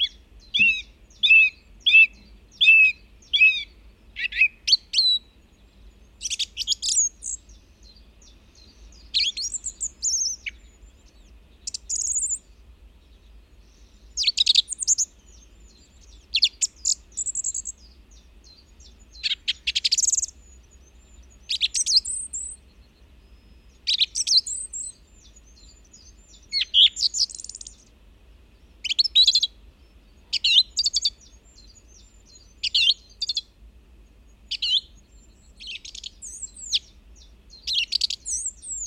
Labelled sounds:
Song Thrush (Turdus philomelos)
- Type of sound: song